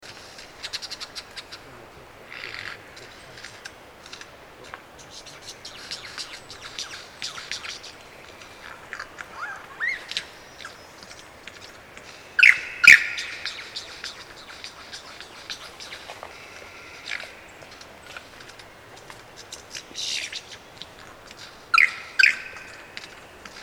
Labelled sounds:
Superb Lyrebird (Menura novaehollandiae)
- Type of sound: song
- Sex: male
- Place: Sherbrooke Forest, Belgrave, Victoria, Australia
- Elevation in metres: 380
- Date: 2015-10-12 11:08